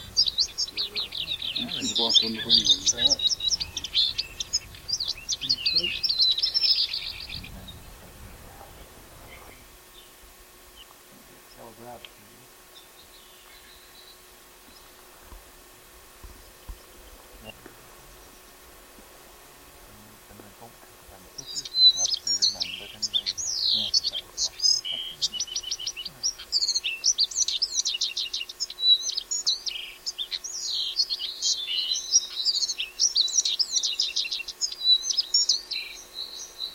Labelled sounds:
Przevalski's Redstart (Phoenicurus alaschanicus)
- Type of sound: song